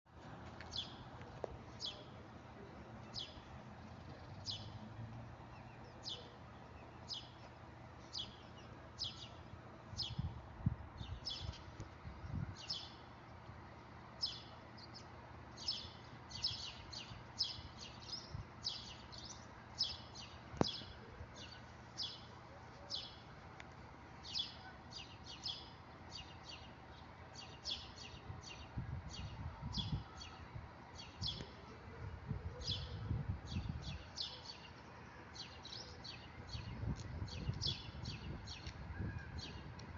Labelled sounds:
Spanish Sparrow (Passer hispaniolensis)
- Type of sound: call
- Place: Maxorata (near La Oliva), Las Palmas, Canarias, Spain
- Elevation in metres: 220
- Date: 2023-02-20 12:24